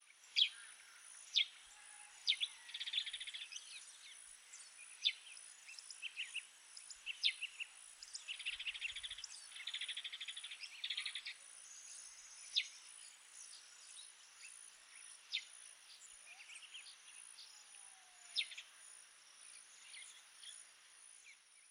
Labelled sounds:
Northern Grey-headed Sparrow (Passer griseus)
- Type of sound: call
- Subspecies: griseus
- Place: Wulki Farm, Careysburg, Montserrado, Liberia
- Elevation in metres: 30
- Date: 2015-08-24 10:30